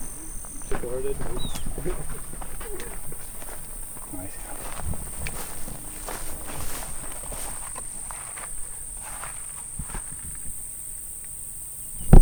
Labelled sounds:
Ibera Seedeater (Sporophila digiacomoi)
- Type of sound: song